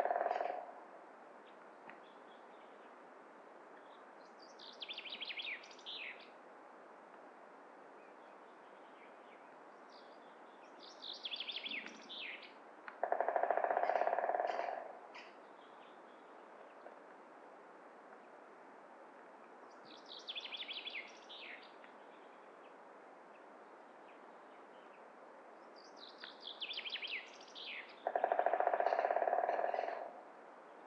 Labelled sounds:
White-backed Woodpecker (Dendrocopos leucotos)
- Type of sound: drumming